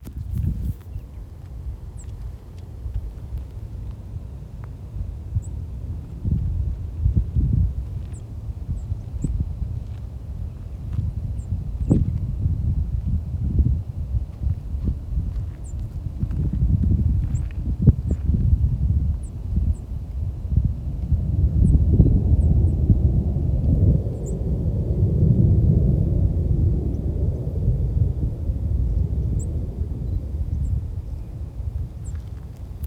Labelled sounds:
Vesper Sparrow (Pooecetes gramineus)
- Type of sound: call
- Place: Griffith Park (near Los Angeles), Los Angeles County, California, United States
- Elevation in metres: 300
- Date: 2024-01-13 10:00
- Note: Savannah and Vesper Sparrow calls